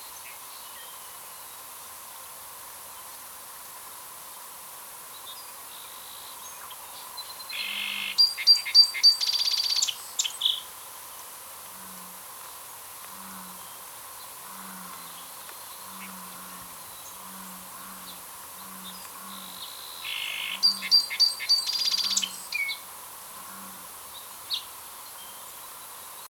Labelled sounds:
Song Sparrow (Melospiza melodia)
- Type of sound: song